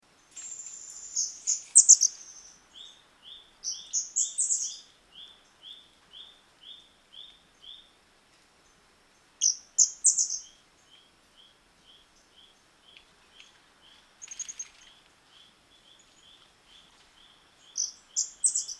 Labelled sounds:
Roraiman Flycatcher (Myiophobus roraimae)
- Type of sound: call, song
- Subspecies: rufipennis
- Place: Tepui Trail, Cabañas Yankuam, Zamora-Chinchipe, Ecuador
- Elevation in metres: 1500
- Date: 2013-01-30 10:00
- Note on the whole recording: calls/song in response to playback from one of a trio of birds, with calls from some of the others occasionally audible in the background. These birds were moving through the subcanopy of fairly tall forest on a steep slope in an area mostly made up of stunted forest on sandy soil. In response to playback one bird would fly in, and then the others would join it, at which point one of them (not sure which) would start vocalizing